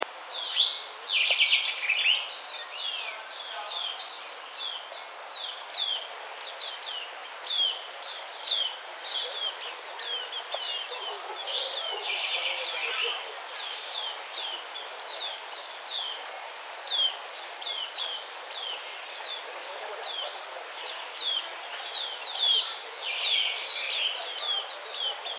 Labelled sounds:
Cape White-eye (Zosterops virens)
- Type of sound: call
- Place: Kirstenbosch, Cape Town, South Africa
- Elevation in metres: 140
- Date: 2018-12-14 09:19